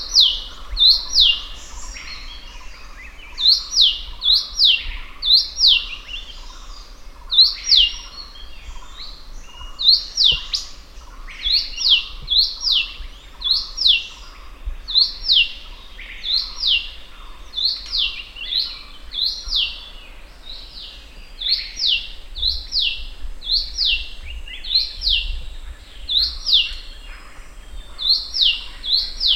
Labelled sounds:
Buff-breasted Babbler (Pellorneum tickelli)